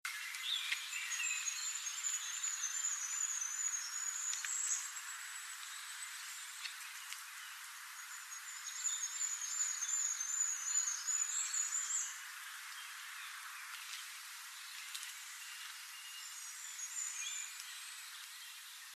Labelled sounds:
Goldcrest (Regulus regulus)
- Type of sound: song
- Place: Königstuhl Heidelberg, Germany
- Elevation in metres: 550
- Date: 2018-05-12 19:30